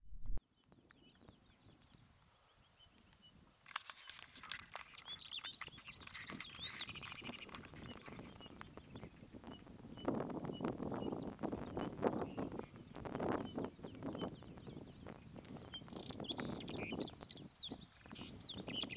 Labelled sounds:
White-throated Robin (Irania gutturalis)
- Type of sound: song
- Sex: male
- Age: adult
- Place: Mt Aragats Summit Road, Armenia
- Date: 2023-05-12 08:30